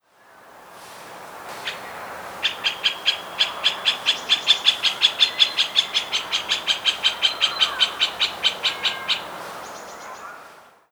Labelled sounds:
Middle Spotted Woodpecker (Dendrocoptes medius)
- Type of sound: autumn call, call
- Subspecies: medius
- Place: Tartu, Tartu City, Tartu maakond, Estonia
- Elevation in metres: 70
- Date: 2019-08-27 10:00